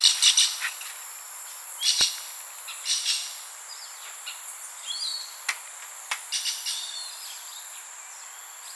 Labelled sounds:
Squirrel Cuckoo (Piaya cayana)
- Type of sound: flight call
- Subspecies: nigricrissa
- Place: Playa de Oro, Esmeraldas Province, Ecuador
- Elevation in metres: 160
- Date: 2012-03-23 8:35